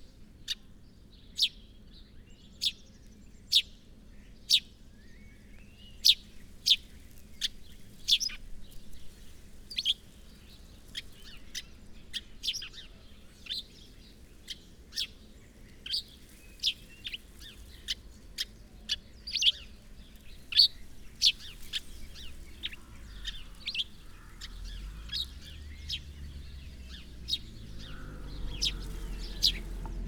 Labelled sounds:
Eurasian Tree Sparrow (Passer montanus)
- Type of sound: call